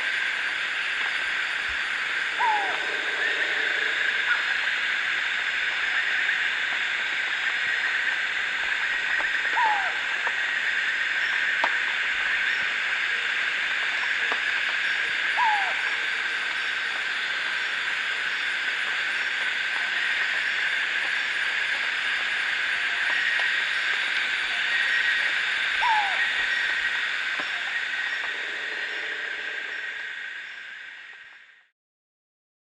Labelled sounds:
Bornean Banded Pitta (Hydrornis schwaneri)
- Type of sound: song